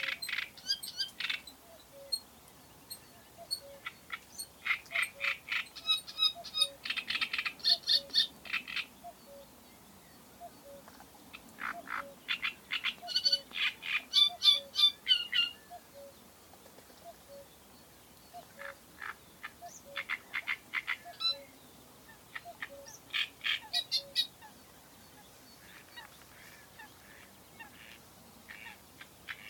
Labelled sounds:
Great Reed Warbler (Acrocephalus arundinaceus)
- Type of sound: song